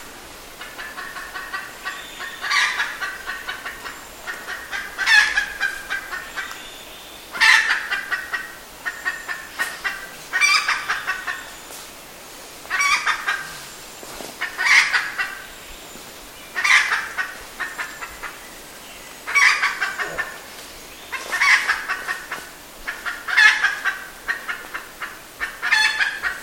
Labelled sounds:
Red Junglefowl (Gallus gallus)
- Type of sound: alarm call, call
- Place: Subic Bay, Bataan, Central Luzon, Philippines
- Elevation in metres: 160
- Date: 2016-02-20 10:00
- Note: Spooked off a nest